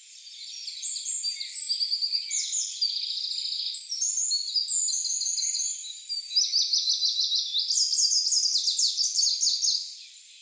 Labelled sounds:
Greenish Warbler (Phylloscopus trochiloides)
- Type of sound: song